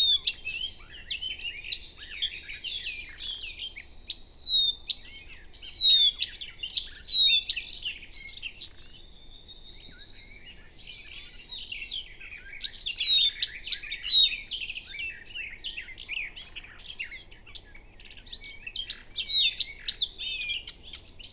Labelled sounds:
Blyth's Reed Warbler (Acrocephalus dumetorum)
- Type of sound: song